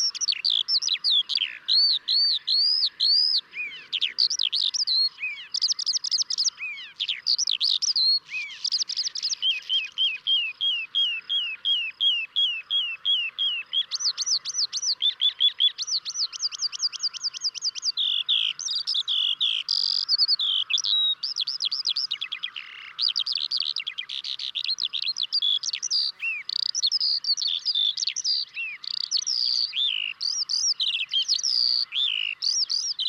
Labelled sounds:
Eurasian Skylark (Alauda arvensis)